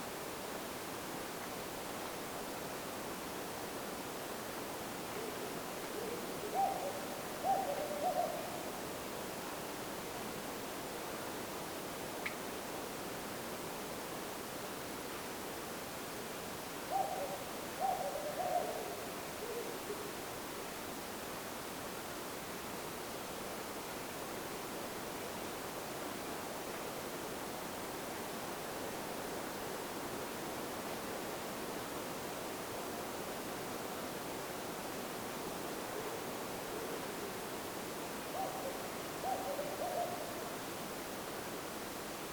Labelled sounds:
African Wood Owl (Strix woodfordii)
- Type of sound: song